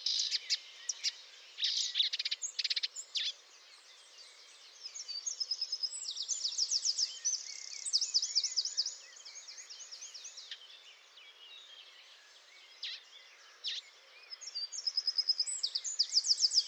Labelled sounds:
Marsh Warbler (Acrocephalus palustris)